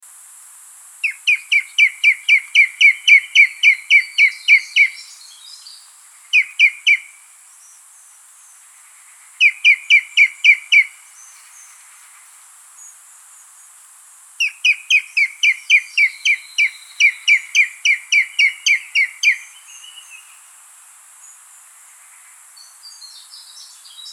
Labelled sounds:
Tsingy Wood Rail (Mentocrex beankaensis)
- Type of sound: song
- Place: Tsingy de Bemaraha, Madagascar
- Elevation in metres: 340
- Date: 2012-10-25